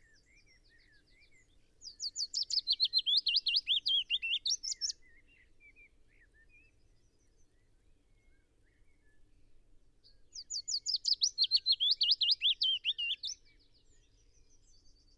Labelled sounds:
Willow Warbler (Phylloscopus trochilus)
- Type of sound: song